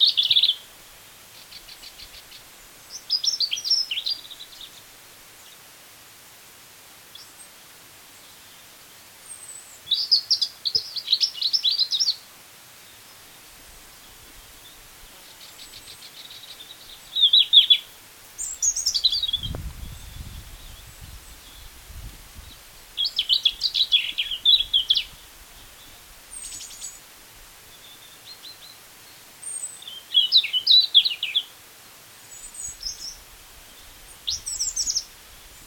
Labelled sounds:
European Robin (Erithacus rubecula)
- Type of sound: song